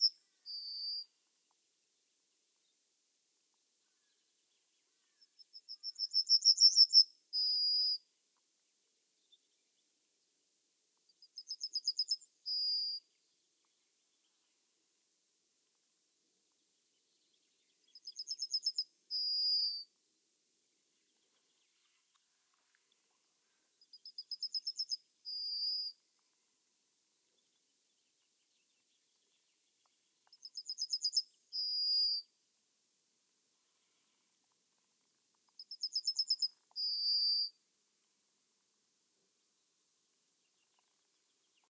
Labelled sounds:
Yellowhammer (Emberiza citrinella)
- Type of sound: song